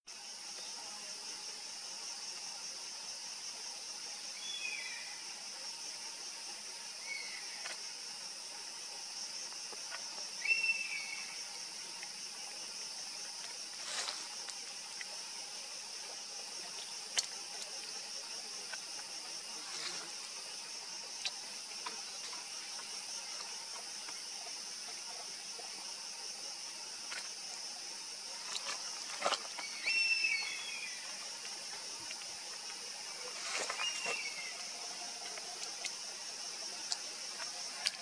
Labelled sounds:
Crested Honey Buzzard (Pernis ptilorhynchus)
- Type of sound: call
- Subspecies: torquatus
- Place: Sungai Siput, Perak, Malaysia
- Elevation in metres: 90
- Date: 2019-07-21 15:00